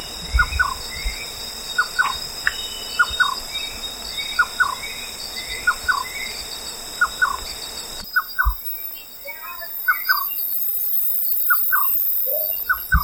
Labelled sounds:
Philippine Nightjar (Caprimulgus manillensis)
- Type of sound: song
- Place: Mount Kitanglad, Mindanao, Philippines
- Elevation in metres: 2500
- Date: 2015-01-20 18:30